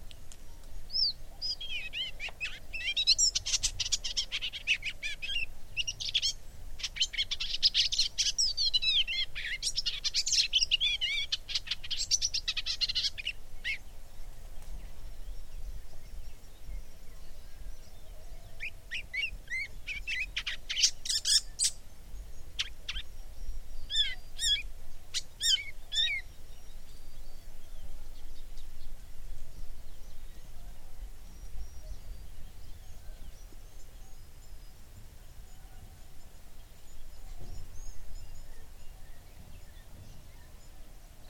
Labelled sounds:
Icterine Warbler (Hippolais icterina)
- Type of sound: song